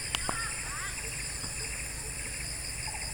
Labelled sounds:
Lesser Coucal (Centropus bengalensis)
- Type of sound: call
- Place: Meru Betiri National Park Java, Indonesia
- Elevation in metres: 10
- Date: 2017-09-09 07:00